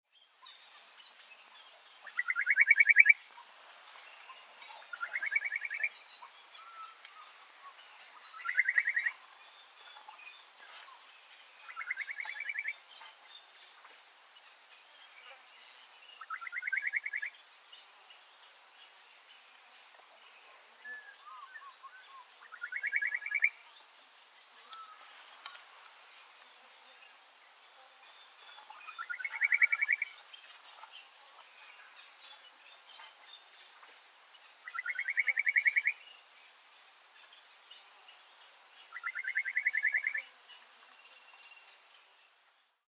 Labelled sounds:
Grey-capped Warbler (Eminia lepida)
- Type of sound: song
- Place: Mweya, Queen Elizabeth National Park, Kasese, Western Region, Uganda
- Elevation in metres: 950
- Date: 2015-03-03 13:34
- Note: Habitat: shrubland, accacia savanna